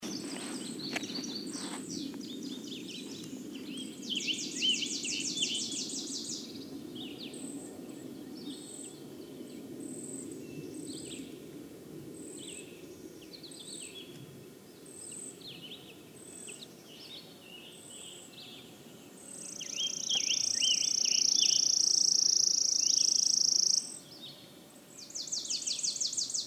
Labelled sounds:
Chipping Sparrow (Spizella passerina)
- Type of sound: song
- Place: 3 (near Amherst), Amherst County, Virginia, United States
- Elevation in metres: 650
- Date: 2017-06-08 11:30
- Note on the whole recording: There were quite a few birds singing. Both Rose-breasted Grosbeak and Swamp sparrows are equally prominent